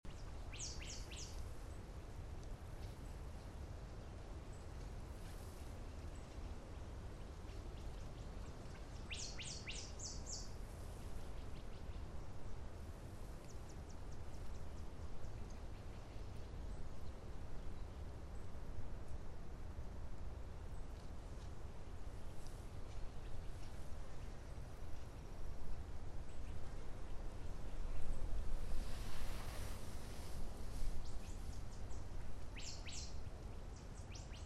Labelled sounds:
Tit-like Dacnis (Xenodacnis parina)
- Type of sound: call
- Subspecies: petersi
- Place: Huascaran NP, E side Abra Portachuelo, Ancash dept., Peru
- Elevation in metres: 4200
- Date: 2016-08-10 08:30
- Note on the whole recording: Noisy Xenodacnis are extremely common in this region. Different individuals to XC350702, but same as XC350706 and XC350710